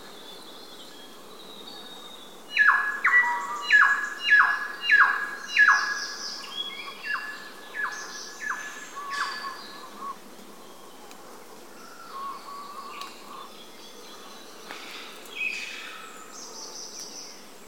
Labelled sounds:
New Zealand Bellbird (Anthornis melanura)
- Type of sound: song